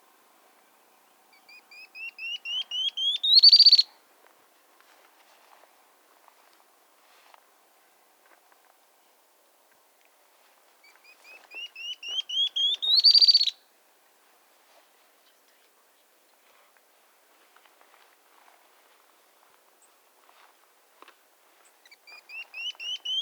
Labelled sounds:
Perija Thistletail (Asthenes perijana)
- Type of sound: song
- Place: Los Robles La Paz, Cesar, Colombia
- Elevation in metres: 3200
- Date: 2018-12-10 06:15